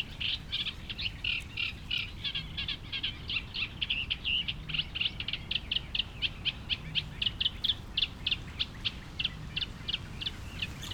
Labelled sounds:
Eurasian Reed Warbler (Acrocephalus scirpaceus)
- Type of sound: song